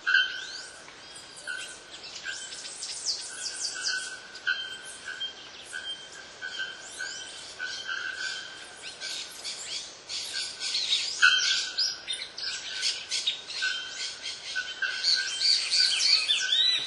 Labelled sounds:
Bare-throated Bellbird (Procnias nudicollis)
- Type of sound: song